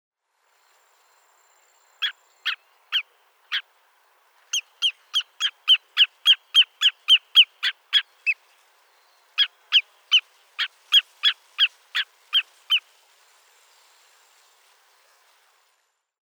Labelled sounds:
Lesser Yellowlegs (Tringa flavipes)
- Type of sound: call
- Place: Biolab Road, Canaveral National Seashore, Brevard County, Florida, United States
- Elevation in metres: 0
- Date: 2013-11-01 10:58